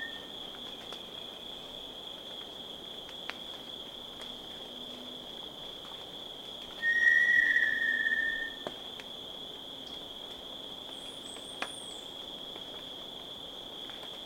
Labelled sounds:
Little Tinamou (Crypturellus soui)
- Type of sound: song